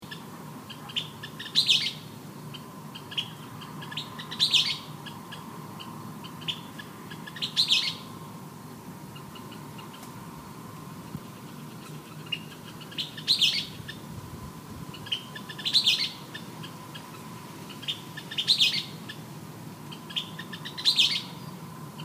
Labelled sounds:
Western Kingbird (Tyrannus verticalis)
- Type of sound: song
- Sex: male
- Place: Cibola Valley Conservation Area, La Paz County, Arizona, United States
- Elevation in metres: 70
- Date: 2013-05-28 04:34